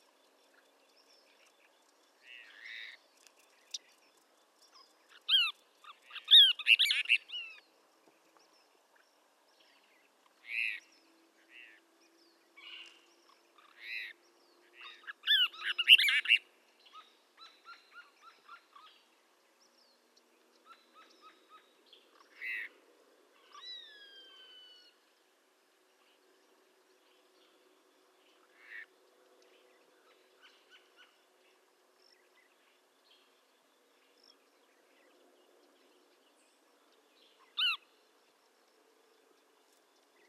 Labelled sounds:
Cassin's Kingbird (Tyrannus vociferans)